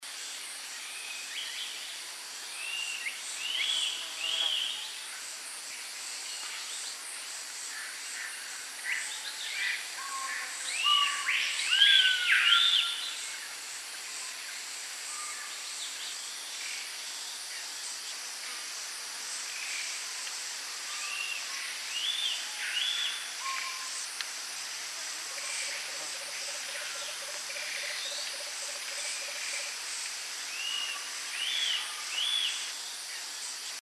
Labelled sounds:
Zimmer's Flatbill (Tolmomyias assimilis)
- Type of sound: song
- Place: Parque Estadual Chandless, Santa Rosa do Purus, Acre, Brazil
- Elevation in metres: 250
- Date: 2008-08-07 11:32